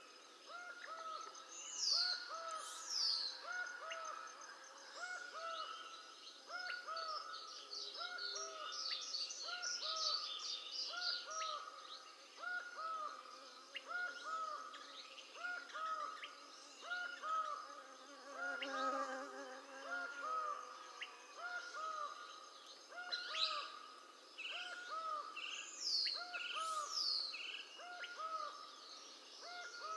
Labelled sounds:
Laughing Falcon (Herpetotheres cachinnans)
- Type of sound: song